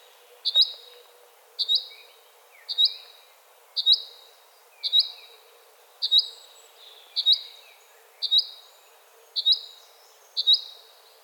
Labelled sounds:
Common Chaffinch (Fringilla coelebs)
- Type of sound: call
- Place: Habkern, Interlaken District, Canton of Bern, Switzerland
- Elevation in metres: 1700
- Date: 2022-05-22 12:30